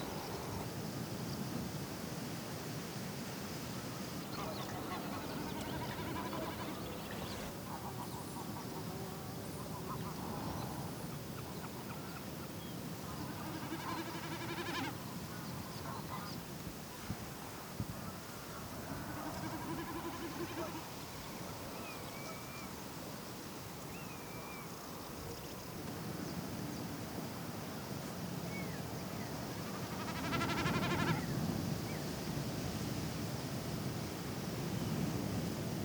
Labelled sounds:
Common Snipe (Gallinago gallinago)